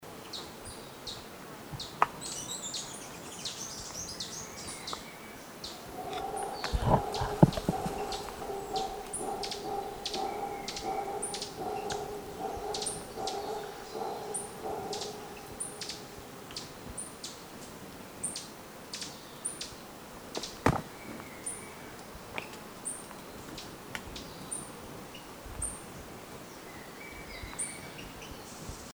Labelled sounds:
White-vented Plumeleteer (Chalybura buffonii)
- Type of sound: call
- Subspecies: intermedia
- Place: Campo Verde, Tumbes, Peru
- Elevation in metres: 800
- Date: 2009-06-17 11:55
- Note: Natural vocalizations from an unseen bird by a patch of red-flowering shrub in humid forest